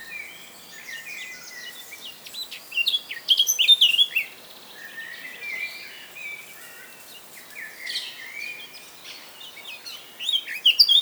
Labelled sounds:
Eurasian Blackcap (Sylvia atricapilla)
- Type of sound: song